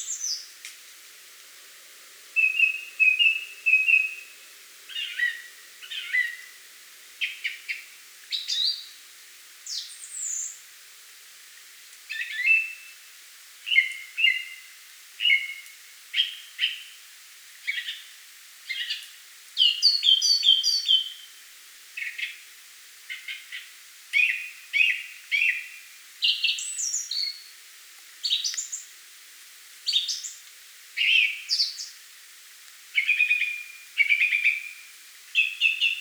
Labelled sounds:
Song Thrush (Turdus philomelos)
- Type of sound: song